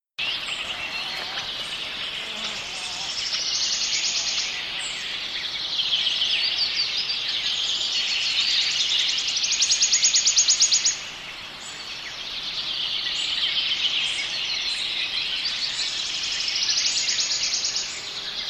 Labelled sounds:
Wood Warbler (Phylloscopus sibilatrix)
- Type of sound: call, song
- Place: Ottenby, Öland, Sweden
- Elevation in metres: 10
- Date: 2015-06-02 07:00
- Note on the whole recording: This could simply be an unusual song from the wood warbler, and the calls "tyy..tyy..tyy" seem to indicate this. The song does however not sound like it usually does. Similar, unusual Phylloscopus sibilatrix songs can be found in XC225357 and XC318482